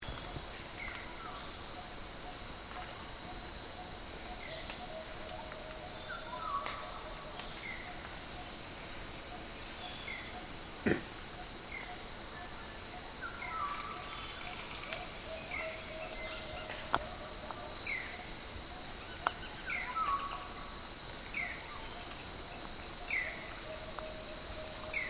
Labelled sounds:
White-eared Brown Dove (Phapitreron leucotis)
- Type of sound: song
- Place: Mindanao; Zamboanga, Pasonanca Watershed Reserve, Cabonegro, Philippines
- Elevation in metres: 650
- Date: 2009-12-09